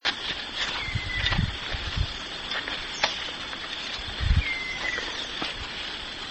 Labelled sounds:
Cinnamon Attila (Attila cinnamomeus)
- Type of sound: call
- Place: Charlesburg, Suriname
- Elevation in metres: 5
- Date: 2006-03-01 10:00